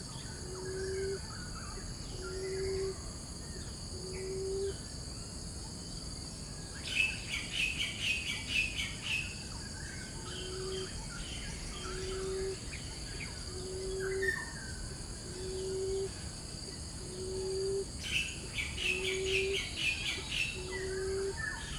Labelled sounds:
Common Emerald Dove (Chalcophaps indica)
- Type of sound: call
- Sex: male
- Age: adult
- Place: Kranji Marshes, Singapore
- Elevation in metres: 10
- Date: 2023-03-19 08:00
- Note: one male calling from a branch about 2.5 meter above ground